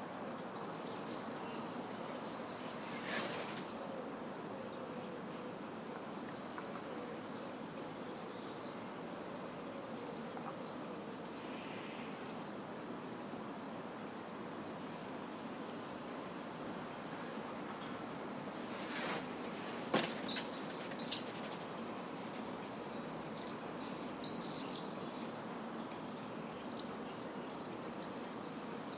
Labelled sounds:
Common Swift (Apus apus)
- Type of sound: call